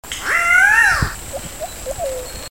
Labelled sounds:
Guianan Cock-of-the-rock (Rupicola rupicola)
- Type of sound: ? song
- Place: Suriname